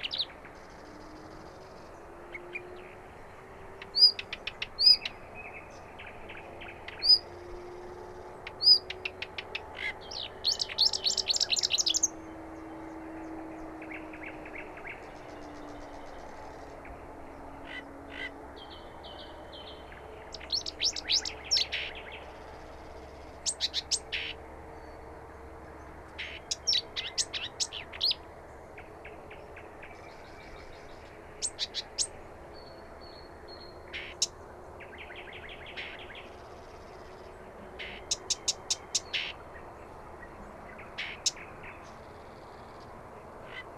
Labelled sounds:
Marsh Warbler (Acrocephalus palustris)
- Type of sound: song